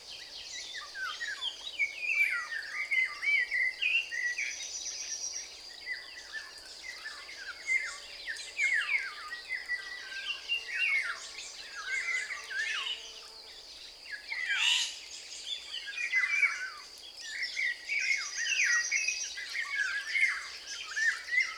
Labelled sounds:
Eurasian Golden Oriole (Oriolus oriolus)